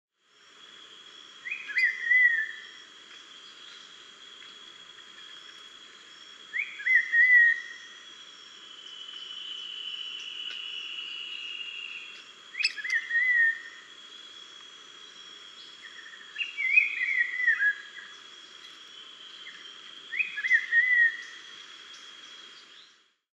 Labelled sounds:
Slate-colored Grosbeak (Saltator grossus)
- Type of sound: song
- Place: Mozeskreek area, W Suriname, Suriname
- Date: 2014-03-10 10:30